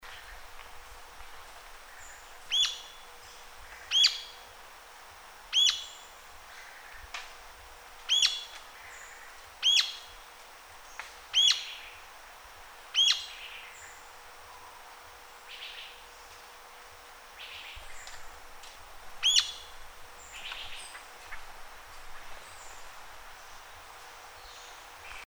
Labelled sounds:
Rufous-tailed Jacamar (Galbula ruficauda)
- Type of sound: call
- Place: Chan Chich lodge, Belize
- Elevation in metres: 140
- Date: 2019-03-04 09:30